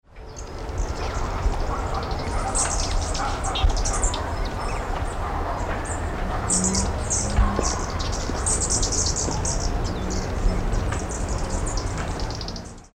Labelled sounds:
Sparkling Violetear (Colibri coruscans)
- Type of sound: call, chase calls
- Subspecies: coruscans
- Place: Pichincha: La Buena Esperanza, Tumbaco, Ecuador
- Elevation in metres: 2300
- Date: 1995-09-14 17:40